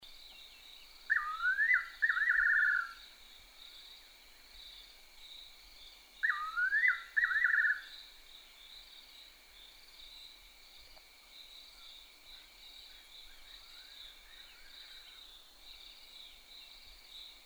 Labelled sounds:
Fiery-necked Nightjar (Caprimulgus pectoralis)
- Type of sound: song
- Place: Mpala Safari Lodge, South Africa
- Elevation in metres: 360
- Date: 2018-11-12 05:10